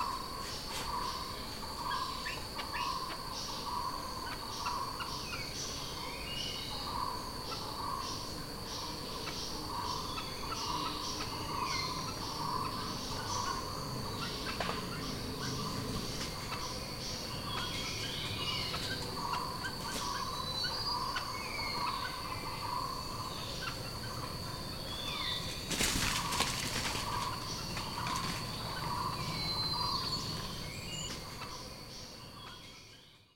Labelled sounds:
Mountain Peacock-Pheasant (Polyplectron inopinatum)
- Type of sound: call